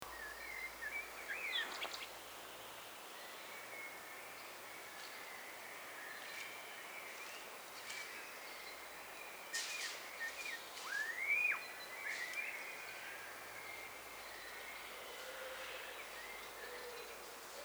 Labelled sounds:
Common Blackbird (Turdus merula)
- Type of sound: song
- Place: Naturpark Stromberg-Heuchelberg, Baden-Württemberg, Germany
- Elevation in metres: 360
- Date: 2015-04-22
- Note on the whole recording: Barely audible song of male Blackbird. Perched in 6-7 m height, half way up a tree. I couldn't see who caused the rustling leaves on ground, but I suspect the female, foraging or gathering nesting material. Right before (or during) take-off male bird uttered some high pitched elements (2:49). Early evening in deciduous forest